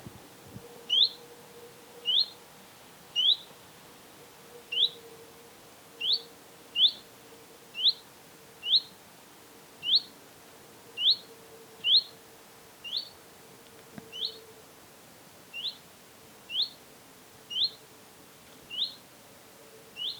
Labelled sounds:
Common Chiffchaff (Phylloscopus collybita)
- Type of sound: call
- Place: Vascoveiro, Pinhel, Guarda, Portugal
- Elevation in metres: 600
- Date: 2021-01-13 16:30
- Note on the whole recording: High-pass 800hz Noise-reduction -5db Normalized -10db